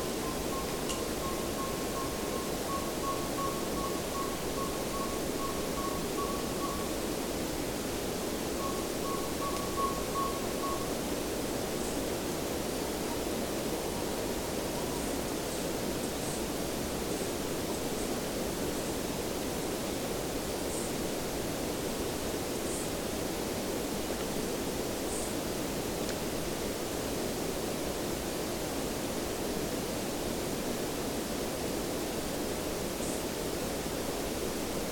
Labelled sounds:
Northern Saw-whet Owl (Aegolius acadicus)